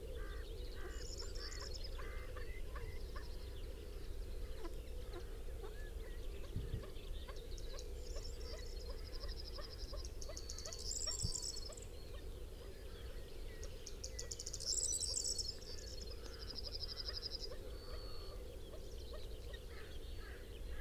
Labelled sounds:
Common Pheasant (Phasianus colchicus)
- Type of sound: call